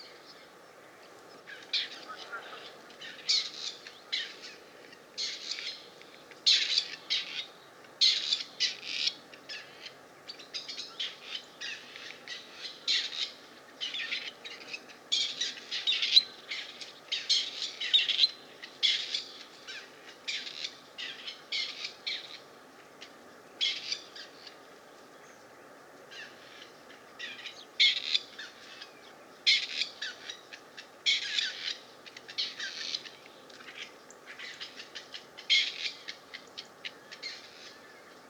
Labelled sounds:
Grey Partridge (Perdix perdix)